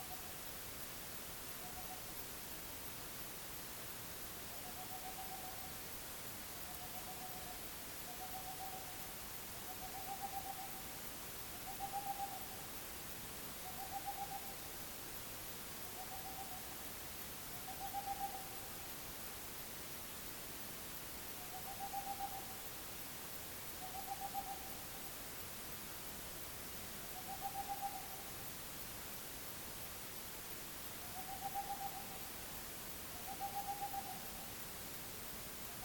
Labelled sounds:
Boreal Owl (Aegolius funereus)